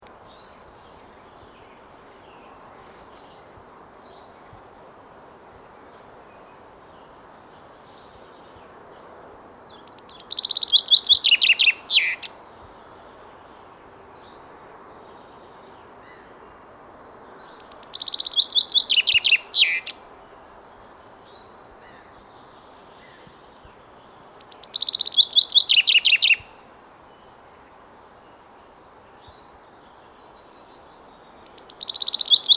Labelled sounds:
Common Chaffinch (Fringilla coelebs)
- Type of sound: song
- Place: am Finland Järvenpää, Lippumäki
- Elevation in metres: 100
- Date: 2011-06-10